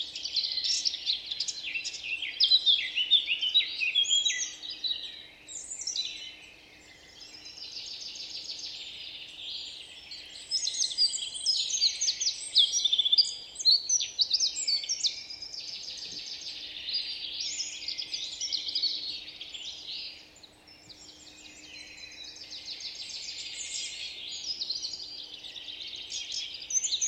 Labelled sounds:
Eurasian Blackcap (Sylvia atricapilla)
- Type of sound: song
- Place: Quinçay, Vienne, Nouvelle-Aquitaine, France
- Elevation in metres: 130
- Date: 2018-04-21 07:30
- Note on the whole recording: Mixed forest / hardwood plot. Song with leitmotiv and mimetic elements